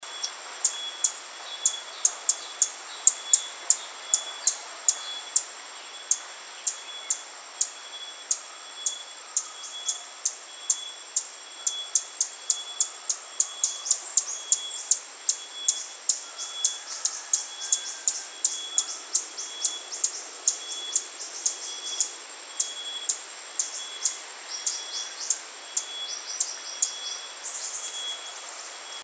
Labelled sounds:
Bicolored Flowerpecker (Dicaeum bicolor)
- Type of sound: call, trill
- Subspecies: bicolor
- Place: Near waterfall trail, Samar National Park, Eastern Visayas, Philippines
- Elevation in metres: 190
- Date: 2020-02-22 10:19